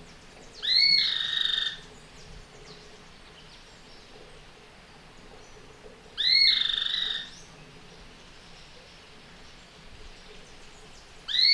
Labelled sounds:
Cliff Flycatcher (Hirundinea ferruginea)
- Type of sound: song